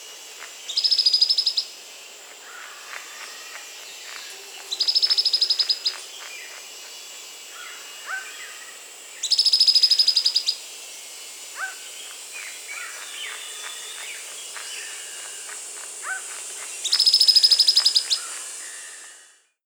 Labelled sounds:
Blue-crowned Manakin (Lepidothrix coronata)
- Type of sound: call
- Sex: female
- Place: Pipeline Road, Colon, Panama
- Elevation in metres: 100
- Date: 2019-02-01 09:30